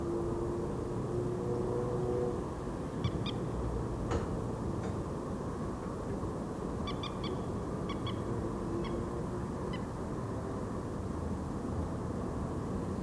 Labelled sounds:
Common Moorhen (Gallinula chloropus)
- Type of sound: nocturnal flight call
- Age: adult
- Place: Chesterton, Cambridge, United Kingdom
- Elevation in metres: 10
- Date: 2020-05-30 22:38